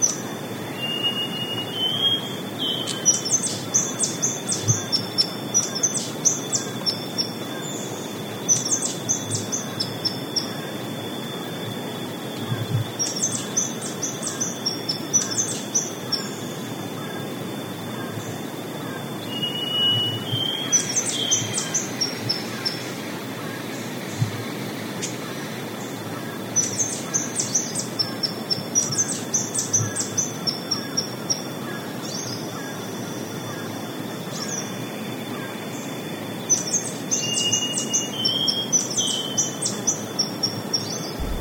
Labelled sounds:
Golden-tailed Sapphire (Chrysuronia oenone)
- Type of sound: song